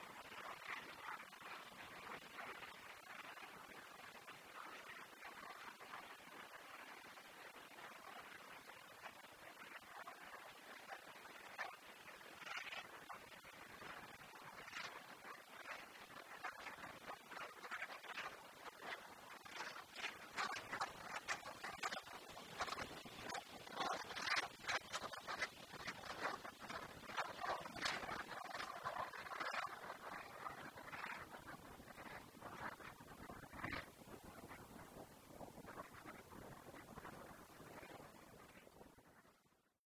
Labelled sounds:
Brant Goose (Branta bernicla)
- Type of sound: flight call